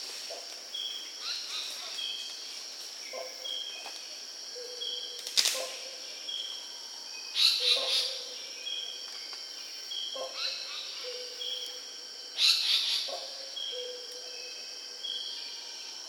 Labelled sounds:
Blyth's Paradise Flycatcher (Terpsiphone affinis)
- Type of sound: call